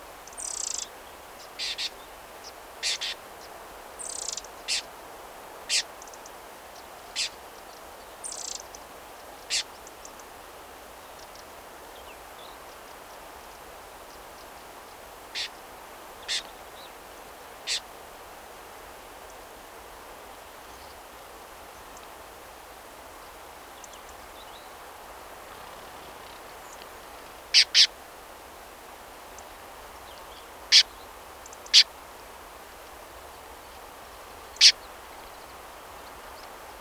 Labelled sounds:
Eurasian Wren (Troglodytes troglodytes)
- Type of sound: call
- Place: Ushant Airport (near Ushant), Finistere, Brittany, France
- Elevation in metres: 40
- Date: 2021-11-09 09:00